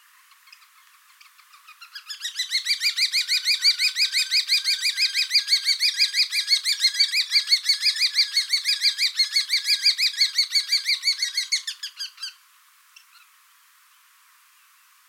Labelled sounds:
Common Kestrel (Falco tinnunculus)
- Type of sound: call
- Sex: female, male
- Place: Lonçon, Pyrénées-Atlantiques, Aquitaine Limousin Poitou-Charentes, France
- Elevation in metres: 170
- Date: 2016-03-30 11:30
- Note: Couple near the nest, copulation